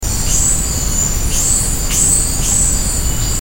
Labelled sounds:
Golden-chested Tanager (Bangsia rothschildi)
- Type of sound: call
- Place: Rio Canande Reserve, Esmeraldas, Ecuador
- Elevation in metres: 700
- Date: 2009-11-16 13:00